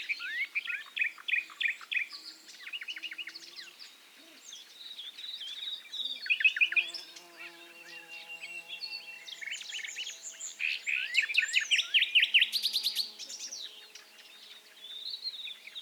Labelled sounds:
Common Nightingale (Luscinia megarhynchos)
- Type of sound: song